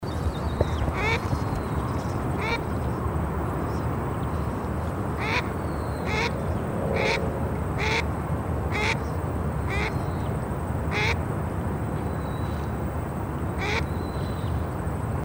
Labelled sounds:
Grey Teal (Anas gracilis)
- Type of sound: call
- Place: South Beach estuary, Christchurch, New Zealand
- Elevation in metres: 0
- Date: 2010-03-09 14:50
- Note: natural calls, possibly in alarm to my presence of one of a pair. While swimming near sand spit